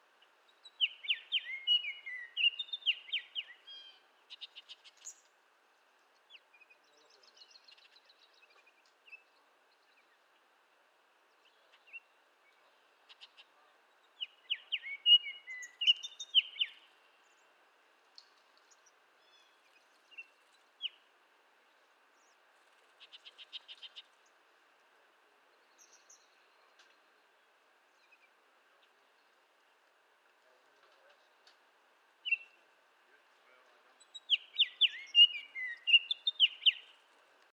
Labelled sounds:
Baltimore Oriole (Icterus galbula)